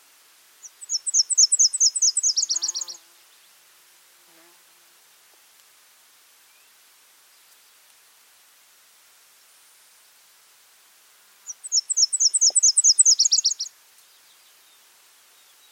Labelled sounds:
Nashville Warbler (Leiothlypis ruficapilla)
- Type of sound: song